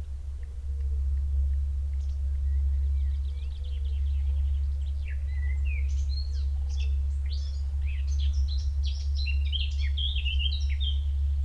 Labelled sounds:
Eurasian Blackcap (Sylvia atricapilla)
- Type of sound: song